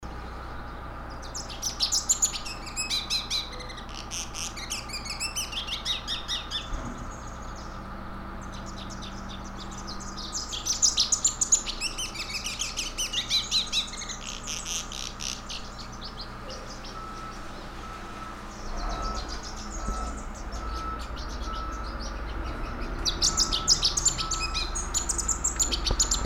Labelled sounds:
Bright-rumped Yellow Finch (Sicalis uropigyalis)
- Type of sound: song
- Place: Abra Pampa, Jujuy, Argentina
- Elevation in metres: 3500
- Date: 2012-02-13 06:00